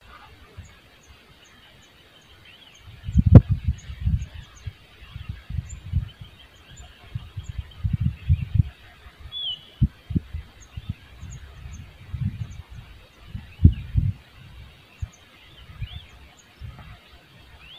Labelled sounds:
Grey Penduline Tit (Anthoscopus caroli)
- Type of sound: call
- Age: adult
- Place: Satao Elerai camp Amboseli Np, Kenya
- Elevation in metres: 1500
- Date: 2020-11-06 10:24
- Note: a pair foraging